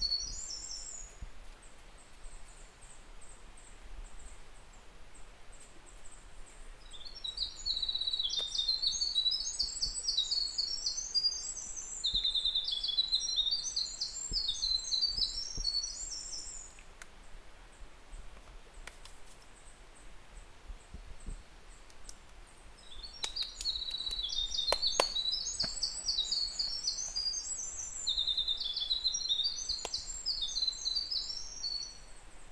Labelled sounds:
Winter Wren (Troglodytes hiemalis)
- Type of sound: song